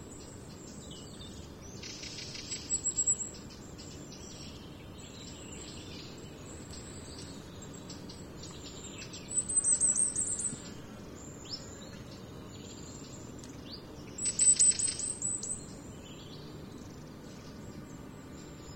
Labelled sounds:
Common Firecrest (Regulus ignicapilla)